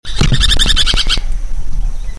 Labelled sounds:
Checkered Woodpecker (Veniliornis mixtus)
- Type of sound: song
- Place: Leopoldo de Bulhões - Goiás, Brazil
- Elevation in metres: 1020
- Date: 2009-06-14 06:50
- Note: Fêmea procurando pelo macho